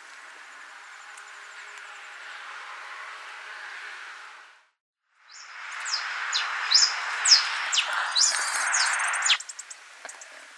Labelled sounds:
Rusty-browed Warbling Finch (Microspingus erythrophrys)